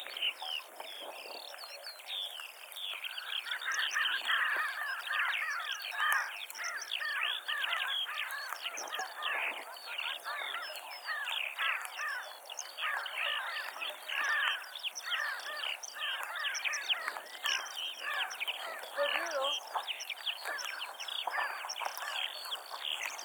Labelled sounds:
Pin-tailed Sandgrouse (Pterocles alchata)
- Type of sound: call, flight call
- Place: Saint-Martin-de-Crau, Bouches-du-Rhône, Provence-Alpes-Côte d'Azur, France
- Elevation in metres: 20
- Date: 2018-04-14 14:00